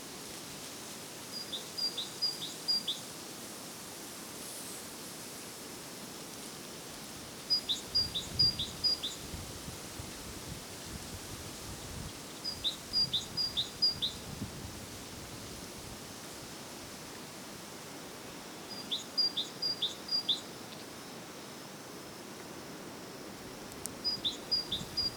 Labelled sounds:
Great Tit (Parus major)
- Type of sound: song